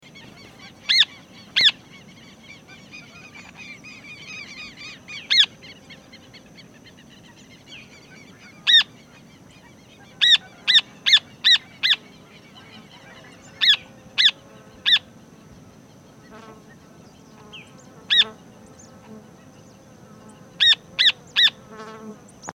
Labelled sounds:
Rufous Hornero (Furnarius rufus)
- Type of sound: call
- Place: Trilha do Talha-Mar, PARNA Lagoa do Peixe, Tavares, Rio Grande do Sul, Brazil
- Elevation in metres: 0
- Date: 2019-11-21 07:00